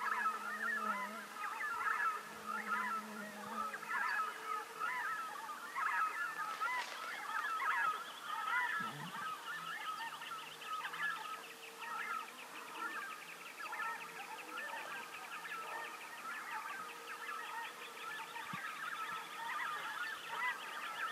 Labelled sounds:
Southern Screamer (Chauna torquata)
- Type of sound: duet